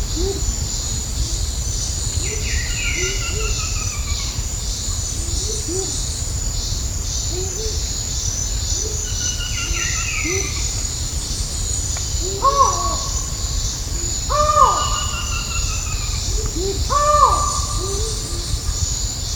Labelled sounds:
Collared Forest Falcon (Micrastur semitorquatus)
- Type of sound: dawn song